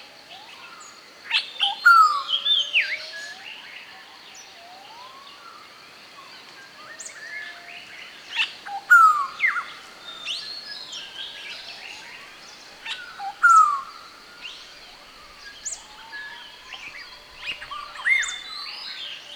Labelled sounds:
Black-hooded Oriole (Oriolus xanthornus)
- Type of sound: song